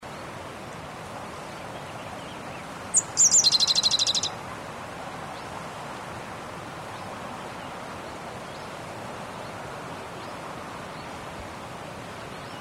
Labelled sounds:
Pale-headed Brushfinch (Atlapetes pallidiceps)
- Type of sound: song
- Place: Azuay: upper Yunguilla Valley, Ecuador
- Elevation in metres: 1850
- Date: 2001-02-07 07:59